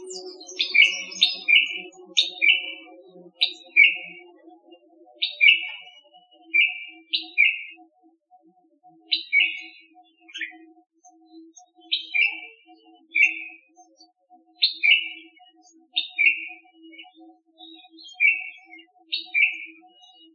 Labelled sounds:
Red-whiskered Bulbul (Pycnonotus jocosus)
- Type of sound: song